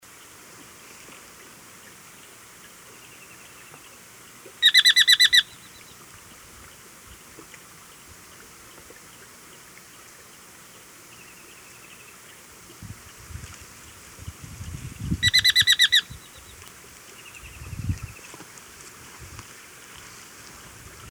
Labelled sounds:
Paramo Tapaculo (Scytalopus opacus)
- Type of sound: call of a female-plumaged bird
- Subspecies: opacus
- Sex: female
- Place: Morona-Santiago: Páramo de Matanga, Ecuador
- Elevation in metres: 3250
- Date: 1992-11-14 15:00
- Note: East slope. Tape ref. LXIB 315-320